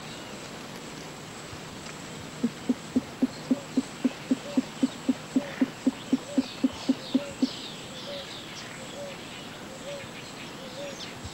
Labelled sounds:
Paint-billed Crake (Neocrex erythrops)
- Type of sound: song
- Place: Tucupita area, Delta Amac, Venezuela
- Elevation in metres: 20
- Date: 2003-08-02 17:00
- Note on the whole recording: ID certainty 100%. (Archiv. tape 175 side A track 27 seq. D)